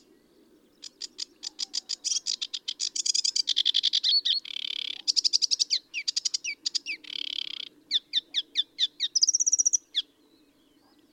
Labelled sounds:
Sedge Warbler (Acrocephalus schoenobaenus)
- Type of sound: song